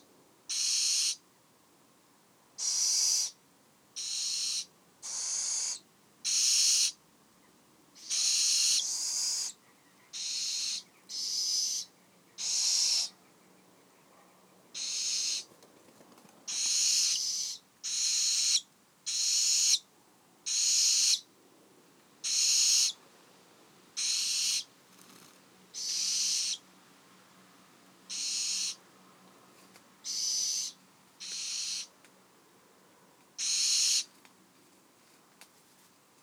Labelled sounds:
Little Owl (Athene noctua)
- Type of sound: begging call